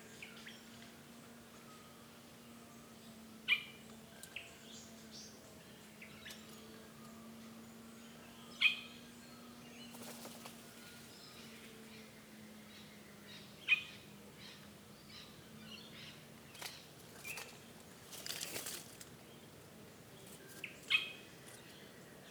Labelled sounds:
Regent Bowerbird (Sericulus chrysocephalus)